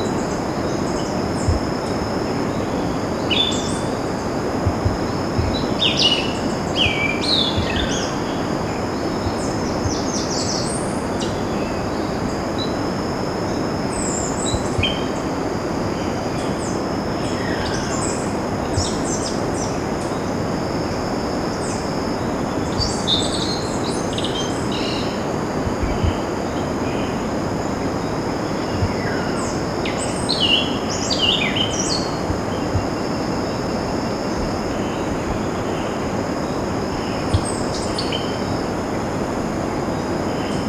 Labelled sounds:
Pale-eyed Thrush (Turdus leucops)
- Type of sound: song